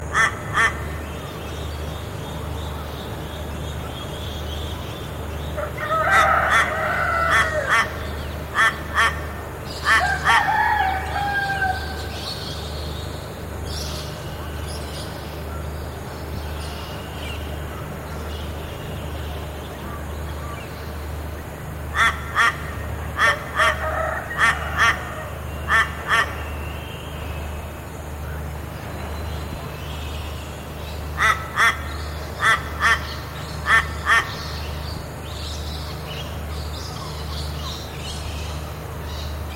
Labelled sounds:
Torresian Crow (Corvus orru)
- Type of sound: song
- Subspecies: orru
- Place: Tangguh, West Papua, Indonesia
- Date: 2002-03-31 06:50